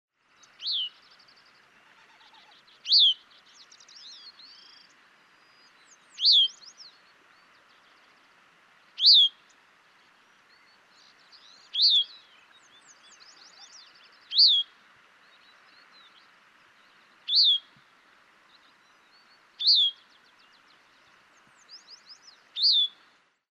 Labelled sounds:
Grey-cheeked Thrush (Catharus minimus)
- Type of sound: call
- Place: Teller road, Nome, Alaska, United States
- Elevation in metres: 10
- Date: 2016-06-01 07:30